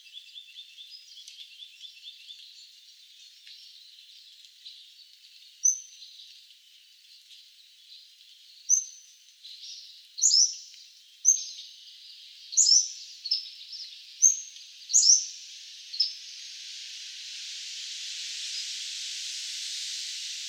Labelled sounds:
Pacific-slope Flycatcher (Empidonax difficilis)